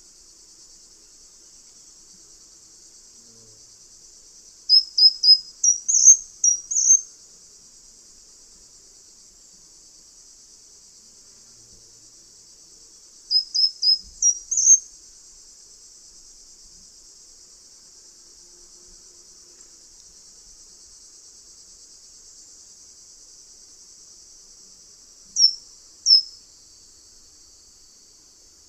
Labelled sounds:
Short-toed Treecreeper (Certhia brachydactyla)